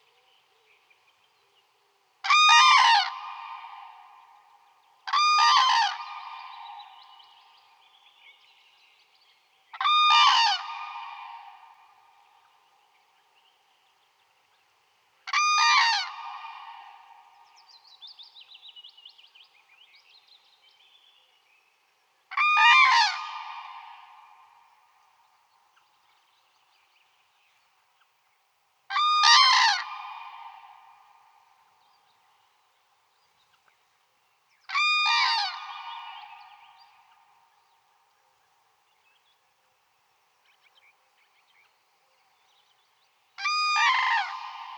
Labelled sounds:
Common Crane (Grus grus)